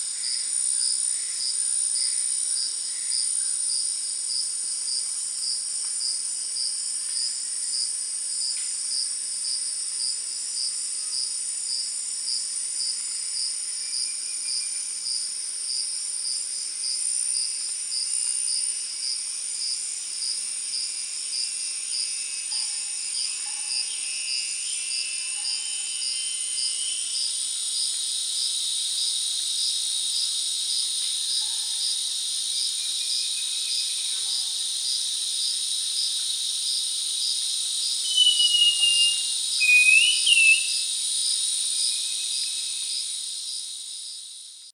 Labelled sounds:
Brown-winged Schiffornis (Schiffornis turdina)
- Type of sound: song